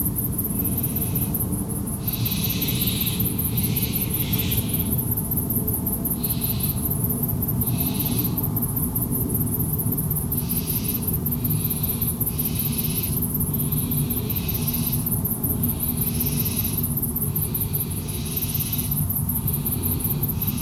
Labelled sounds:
Western Barn Owl (Tyto alba)
- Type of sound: call
- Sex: female
- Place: Jullouville, Manche, Normandie, France
- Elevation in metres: 90
- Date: 2021-08-11 00:00